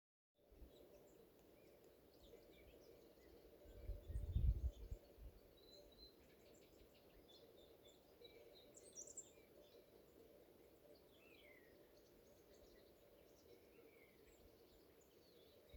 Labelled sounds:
Red Crossbill (Loxia curvirostra)
- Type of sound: call
- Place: Casali del Manco, Province of Cosenza, Calabria, Italy
- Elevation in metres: 1600
- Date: 2020-11-09 10:20